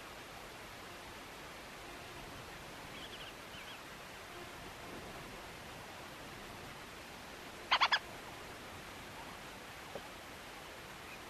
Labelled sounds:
Collared Pratincole (Glareola pratincola)